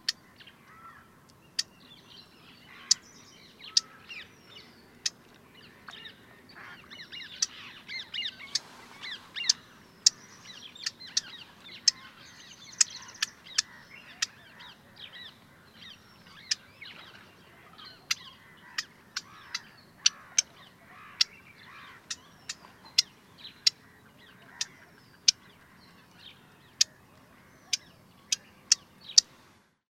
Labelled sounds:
Moustached Warbler (Acrocephalus melanopogon)
- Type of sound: call